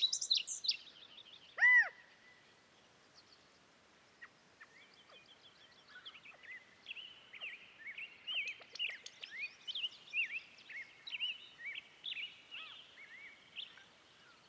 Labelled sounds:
Lazuli Bunting (Passerina amoena)
- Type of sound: song